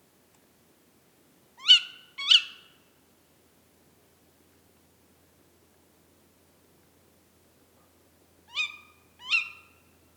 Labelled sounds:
Tawny Owl (Strix aluco)
- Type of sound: call